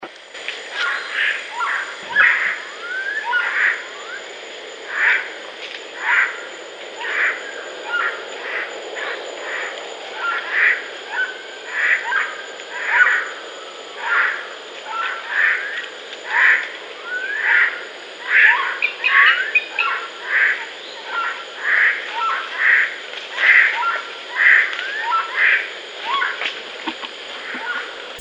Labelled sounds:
Trumpet Manucode (Phonygammus keraudrenii)
- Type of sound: call
- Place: Kiunga Km17 on road to Tabubil, Papua New Guinea
- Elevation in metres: 70
- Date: 2007-06-23 16:04